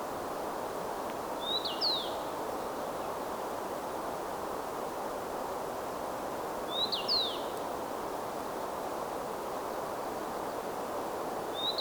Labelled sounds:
Common Rosefinch (Carpodacus erythrinus)
- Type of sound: song